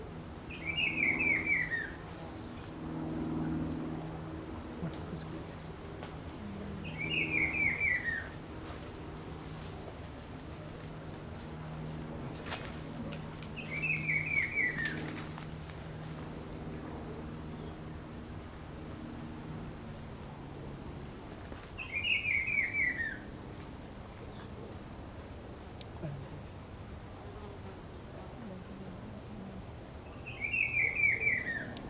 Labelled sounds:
Black-billed Peppershrike (Cyclarhis nigrirostris)
- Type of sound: song
- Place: Reserva La Montaña Aula Manzanillo, Colombia
- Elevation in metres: 2100
- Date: 2017-11-07 10:30